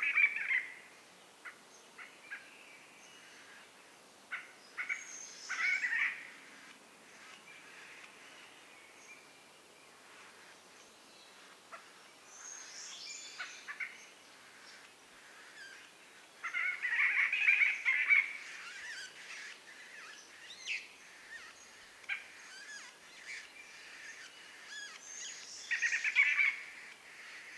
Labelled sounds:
Reunion Bulbul (Hypsipetes borbonicus)